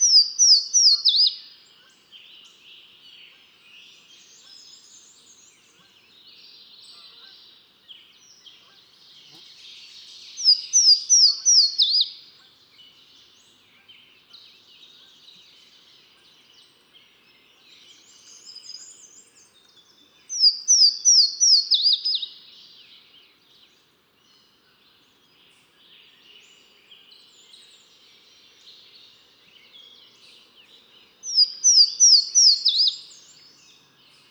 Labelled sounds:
Louisiana Waterthrush (Parkesia motacilla)
- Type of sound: song